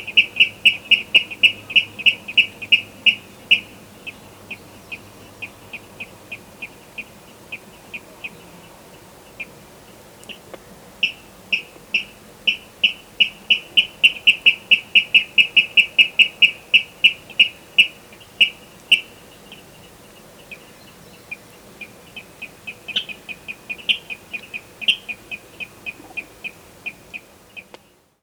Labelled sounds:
Water Rail (Rallus aquaticus)
- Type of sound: song